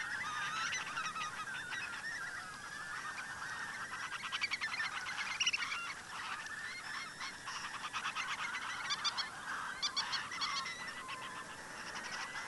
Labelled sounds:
Eurasian Whimbrel (Numenius phaeopus)
- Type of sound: chatter